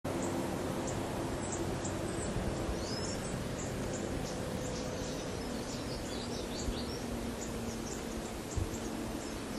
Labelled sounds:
Yellow-scarfed Tanager (Iridosornis reinhardti)
- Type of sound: call
- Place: Paty Trail, Huanuco, Peru
- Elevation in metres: 2800
- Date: 2006-06-03 11:47